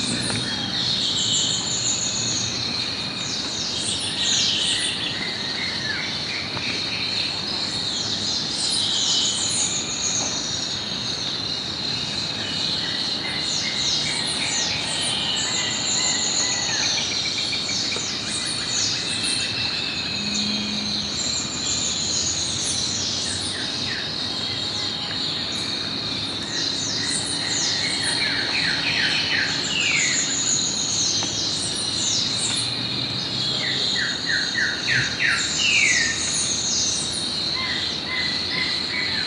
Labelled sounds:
Amazonian Umbrellabird (Cephalopterus ornatus)
- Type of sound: song